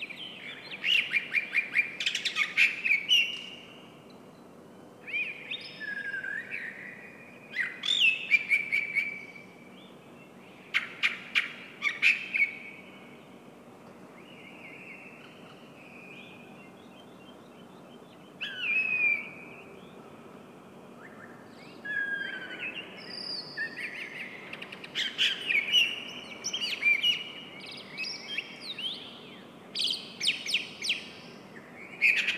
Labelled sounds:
Chinese Blackbird (Turdus mandarinus)